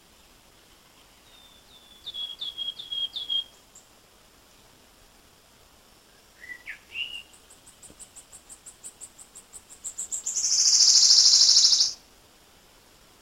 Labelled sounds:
Wood Warbler (Phylloscopus sibilatrix)